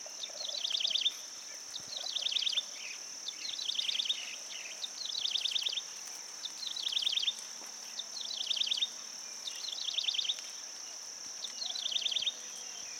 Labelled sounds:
Yellow-bellied Prinia (Prinia flaviventris)
- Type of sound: song
- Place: Tambon Pa Sak, Amphoe Chiang Saen, Chang Wat Chiang Rai, Thailand
- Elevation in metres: 360
- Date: 2020-02-27 09:00